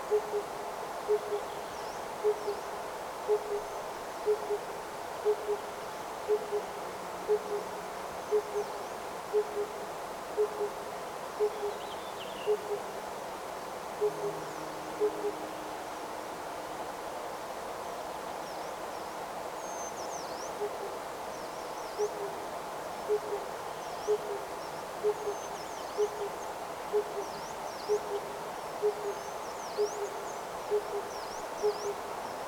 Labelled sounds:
Oriental Cuckoo (Cuculus optatus)
- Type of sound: song